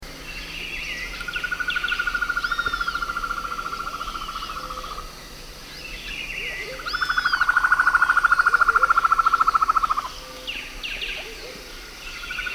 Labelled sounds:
Amazonian Antshrike (Thamnophilus amazonicus)
- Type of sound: song
- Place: Puerto Rico, Manuripi, Departamento de Pando, Bolivia
- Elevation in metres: 150
- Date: 2019-08-09 07:01